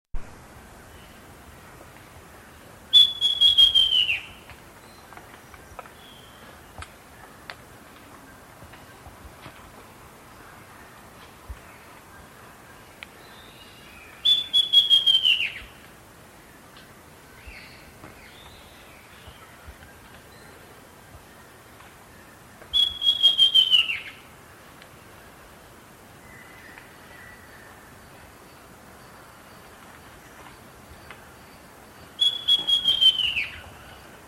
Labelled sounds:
Southern Chestnut-tailed Antbird (Sciaphylax hemimelaena)
- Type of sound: song
- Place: Cocha Cashu, Madre de Dios, Peru
- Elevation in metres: 250
- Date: 2003-08-30